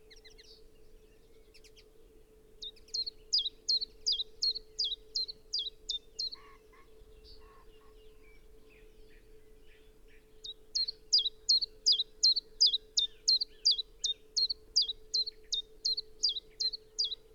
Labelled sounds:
Common Chiffchaff (Phylloscopus collybita)
- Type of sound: song